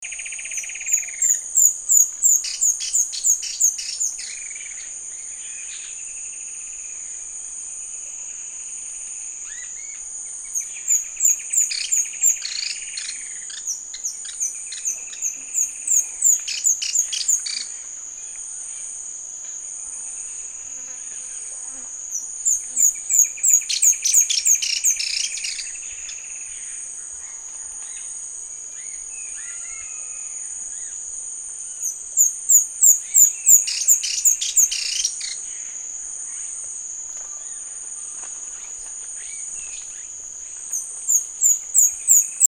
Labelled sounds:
Speckled Spinetail (Cranioleuca gutturata)
- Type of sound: song
- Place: Carauari, State of Amazonas, Brazil
- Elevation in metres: 90
- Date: 2019-08-29 15:30
- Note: Habitat: transition between terra firme and várzea, Behavior: bird extremely excited by playback, sputtering